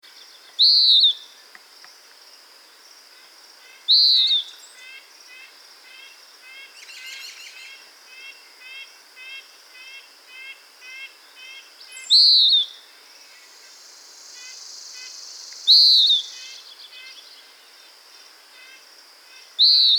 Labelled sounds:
Western Wood Pewee (Contopus sordidulus)
- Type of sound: song
- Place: Prairie Trail, Custer State Park, South Dakota, United States
- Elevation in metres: 1300
- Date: 2015-06-23 06:30